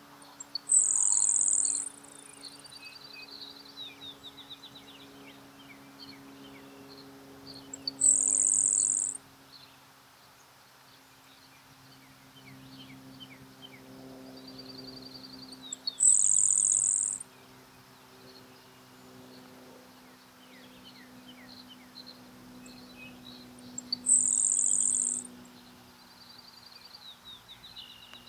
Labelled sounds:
Grasshopper Sparrow (Ammodramus savannarum)
- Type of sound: song